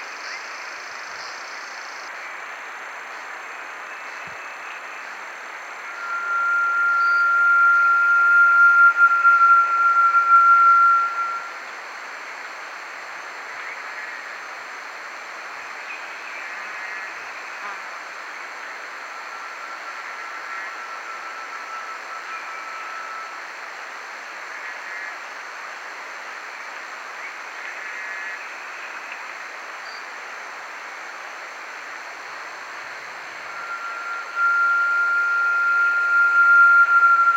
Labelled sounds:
Brazilian Tinamou (Crypturellus strigulosus)
- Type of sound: song